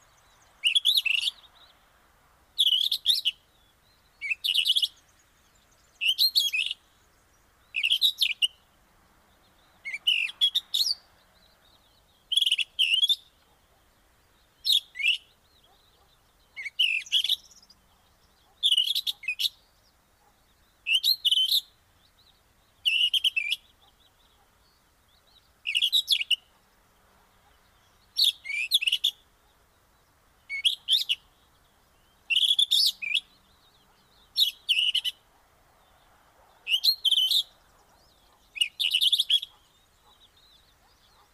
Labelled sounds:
Rufous-tailed Scrub Robin (Cercotrichas galactotes)
- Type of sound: song